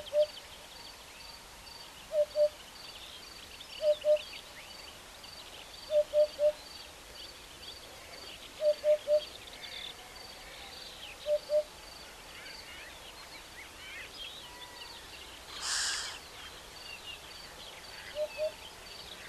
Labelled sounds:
Eurasian Hoopoe (Upupa epops)
- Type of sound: song